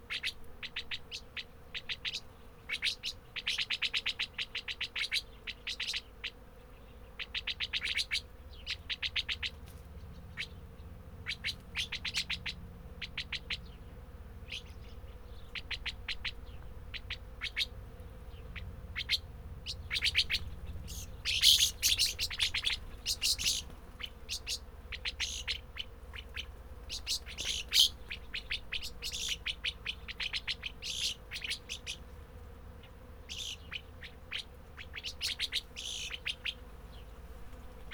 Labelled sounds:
Rosy Starling (Pastor roseus)
- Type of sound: call